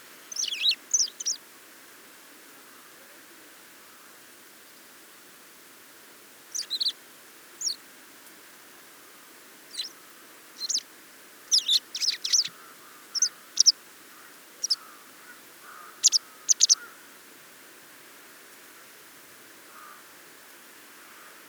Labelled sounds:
White Wagtail (Motacilla alba)